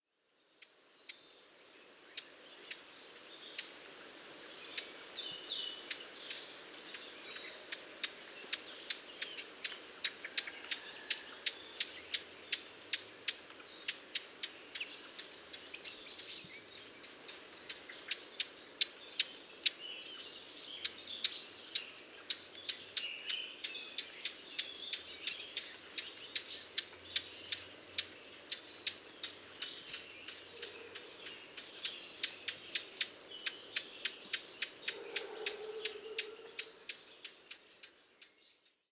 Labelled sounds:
Eurasian Blackcap (Sylvia atricapilla)
- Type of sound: alarm call
- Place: Marezzane, Marano di Valpolicella, Verona, Veneto, Italy
- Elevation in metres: 600
- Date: 2015-03-15 11:30